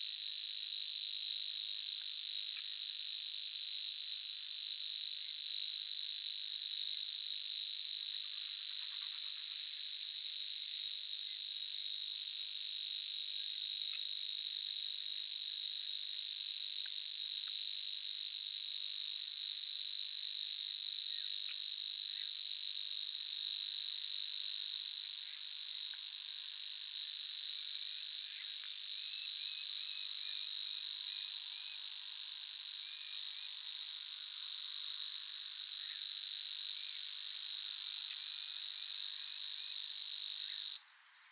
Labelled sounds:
Savi's Warbler (Locustella luscinioides)
- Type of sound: song